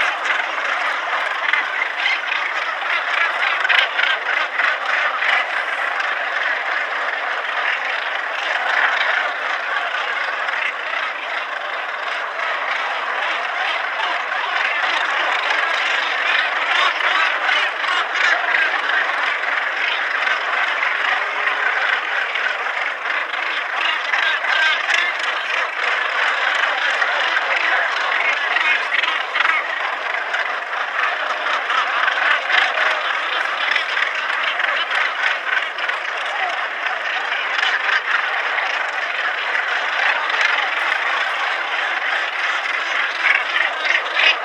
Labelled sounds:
Northern Gannet (Morus bassanus)
- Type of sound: call